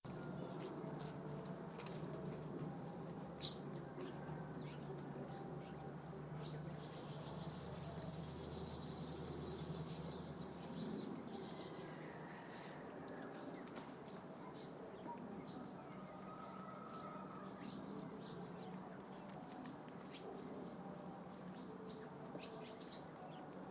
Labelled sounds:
Chipping Sparrow (Spizella passerina)
- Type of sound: call
- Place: Santa María Ahuacatitlán, Cuernavaca, Morelos, Mexico
- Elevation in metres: 2000
- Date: 2015-08-23 08:03
- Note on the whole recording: Unssen bird, hidden into a Hibiscus sp. or Crotalaria agatiflora shrubs. Old garden in a suburban neighborhood, near to pine-oak forest. Sound recorded with built-in microphones of Sony PCM-M10 recorder. Amplified and filtered with Audacity editor